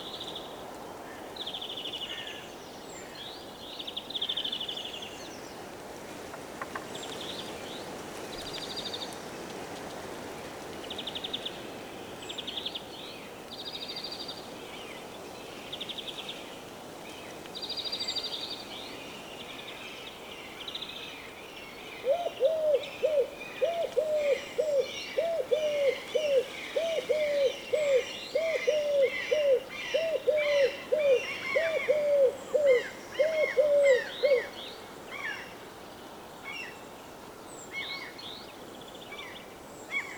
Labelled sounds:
Eurasian Collared Dove (Streptopelia decaocto)
- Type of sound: song